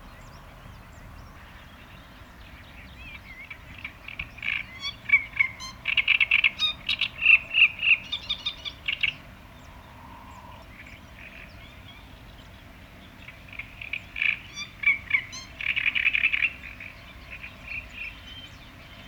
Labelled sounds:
Great Reed Warbler (Acrocephalus arundinaceus)
- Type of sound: song